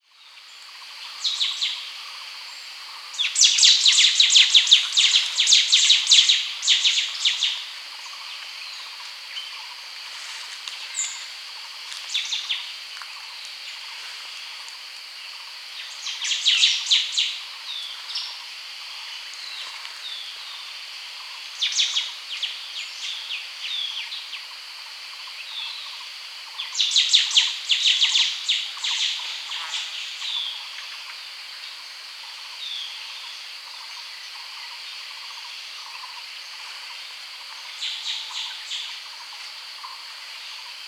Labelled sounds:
Mountain Bulbul (Ixos mcclellandii)
- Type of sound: call
- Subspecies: similis
- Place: Phu Chi Dao, Wiang Kaen District, Chiang Rai, Thailand
- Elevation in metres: 1500
- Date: 2023-02-19 15:16